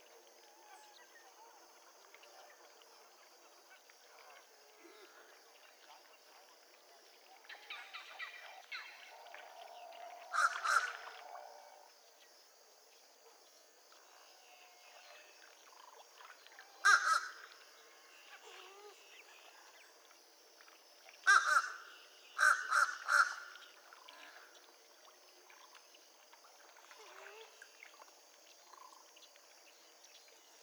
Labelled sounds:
Fish Crow (Corvus ossifragus)